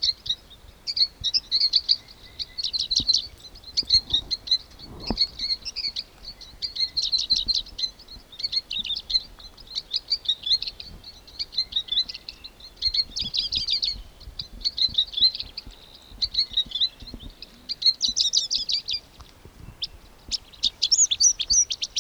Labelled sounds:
Melodious Lark (Mirafra cheniana)